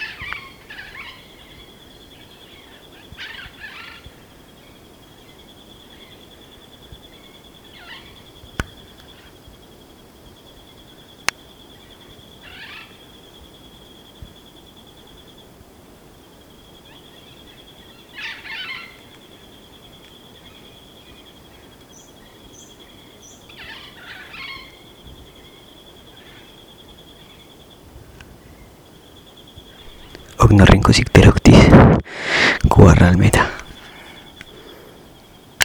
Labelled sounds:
Yellow-eared Parrot (Ognorhynchus icterotis)
- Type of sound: call